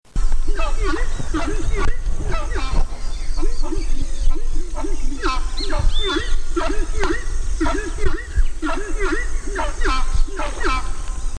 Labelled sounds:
Horned Screamer (Anhima cornuta)
- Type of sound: call
- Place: Boca Manu, Madre de Dios, Peru
- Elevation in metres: 200
- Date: 2003-09-16 8:00
- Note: Near an oxbow lake